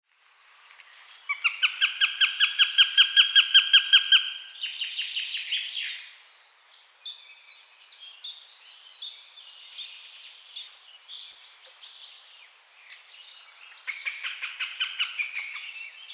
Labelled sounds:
Northern Goshawk (Accipiter gentilis)
- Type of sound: call
- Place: Gmina Lipowiec Kościelny, Mława County, Masovian Voivodeship, Poland
- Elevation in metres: 170
- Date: 2014-06-10 04:30